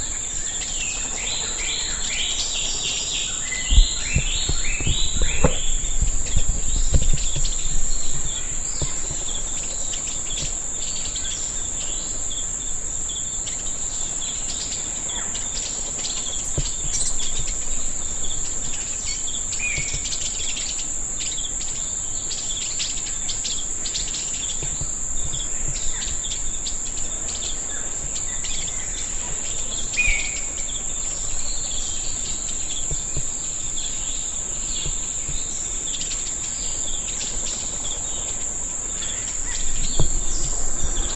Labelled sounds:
Principe White-eye (Zosterops ficedulinus)
- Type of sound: song